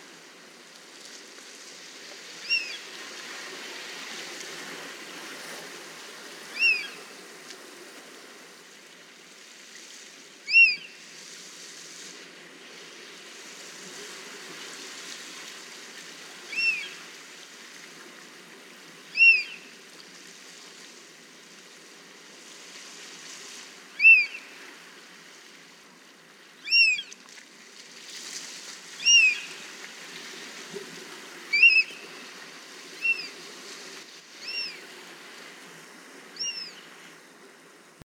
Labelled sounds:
American Oystercatcher (Haematopus palliatus)
- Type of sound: call